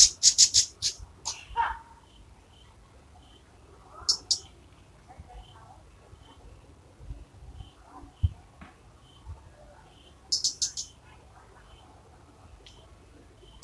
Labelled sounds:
Tickell's Blue Flycatcher (Cyornis tickelliae)
- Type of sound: call